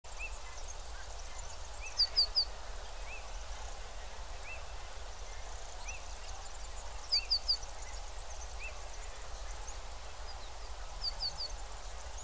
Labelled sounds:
Great Tit (Parus major)
- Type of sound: call
- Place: espartinas, sevilla, andalucía, Spain
- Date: 2017-01-13